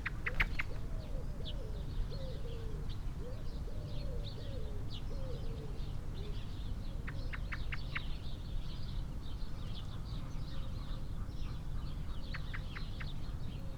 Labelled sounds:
Common Blackbird (Turdus merula)
- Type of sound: call